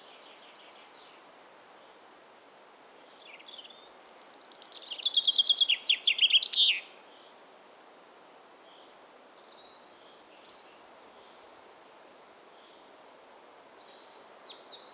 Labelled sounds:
Common Chaffinch (Fringilla coelebs)
- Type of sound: song